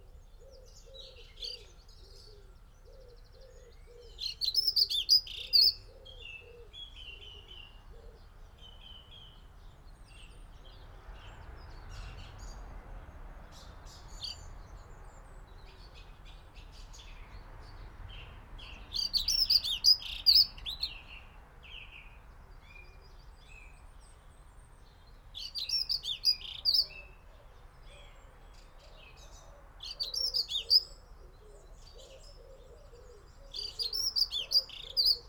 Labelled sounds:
Dunnock (Prunella modularis)
- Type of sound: song